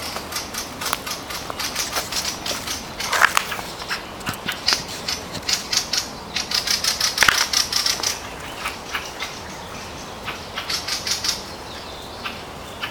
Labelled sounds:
Fieldfare (Turdus pilaris)
- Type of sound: alarm call